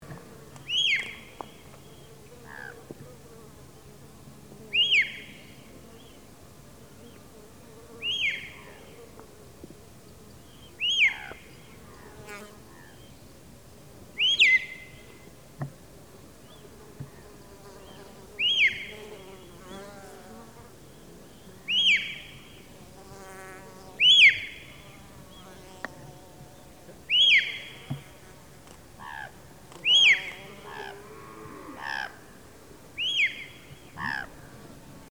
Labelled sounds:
Tristram's Starling (Onychognathus tristramii)
- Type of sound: call
- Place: Dhofar Governorate, Oman
- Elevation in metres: 600
- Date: 2018-11-15 15:50